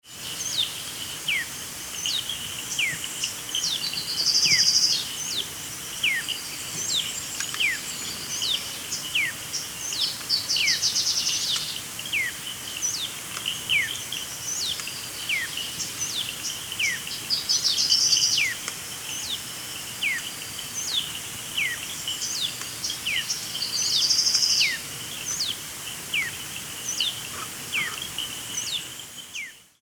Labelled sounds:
Black-chested Mountain Tanager (Cnemathraupis eximia)
- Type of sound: dawn song
- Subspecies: cyanocalyptra
- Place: Loja: Cerro Acanamá, Ecuador
- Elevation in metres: 3100
- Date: 1992-11-06 05:47